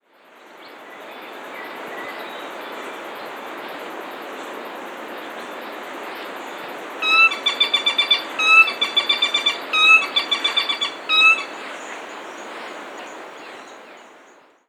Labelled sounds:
North Island Saddleback (Philesturnus rufusater)
- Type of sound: song
- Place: Tiritiri Matangi Island, New Zealand
- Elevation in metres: 20